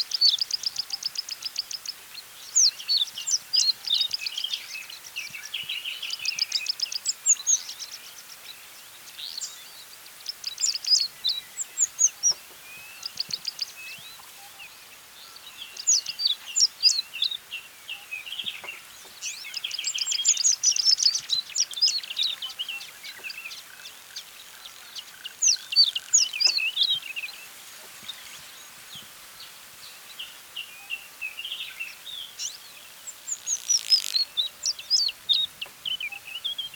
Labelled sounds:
Short-winged Cisticola (Cisticola brachypterus)
- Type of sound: song